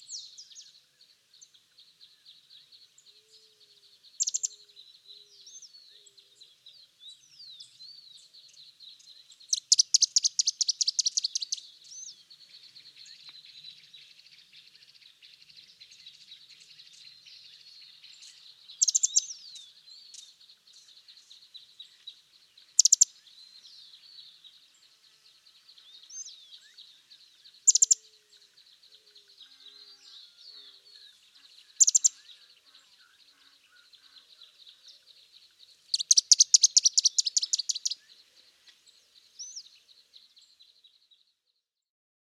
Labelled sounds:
White-bellied Tyrannulet (Serpophaga munda)
- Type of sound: song